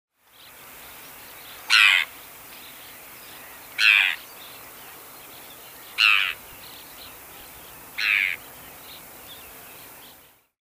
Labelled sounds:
Forster's Tern (Sterna forsteri)
- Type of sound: flight call
- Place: J Street Marina, Chula Vista, San Diego Co, California, United States
- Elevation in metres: 0
- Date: 2020-06-21 07:24